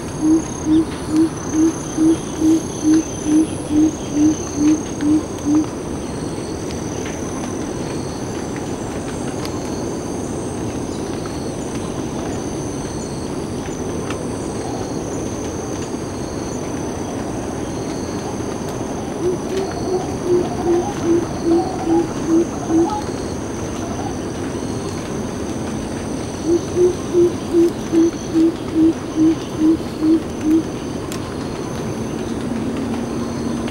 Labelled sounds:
Greater Coucal (Centropus sinensis)
- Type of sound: call